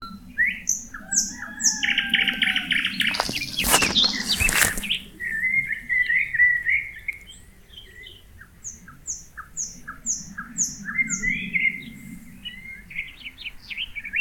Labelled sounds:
Thrush Nightingale (Luscinia luscinia)
- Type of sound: song
- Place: Sweden Hammarskogs Badplass, Uppsala, Uppsala län, Sweden
- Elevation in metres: 10
- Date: 2022-05-31 16:30